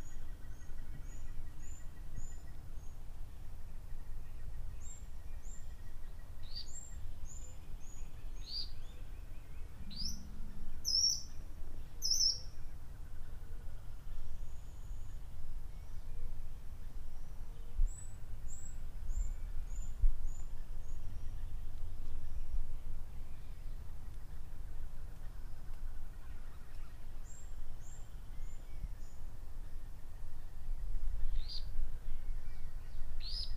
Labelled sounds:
Ochre-lored Flatbill (Tolmomyias flaviventris)
- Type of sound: song